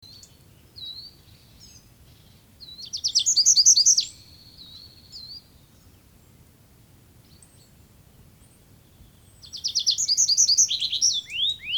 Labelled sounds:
Tree Pipit (Anthus trivialis)
- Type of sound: song
- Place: Cévennes National Park (near Vebron), Lozère, Languedoc-Roussillon, France
- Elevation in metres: 700
- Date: 1992-07-14 10:00